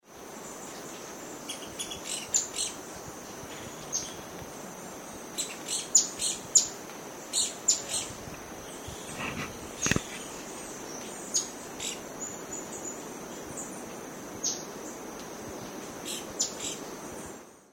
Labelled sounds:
Flavescent Flycatcher (Myiophobus flavicans)
- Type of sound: call, song
- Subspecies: flavicans
- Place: Reserva Los Cedros, Imbabura, Ecuador
- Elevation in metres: 1830
- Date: 2008-06-19 12:10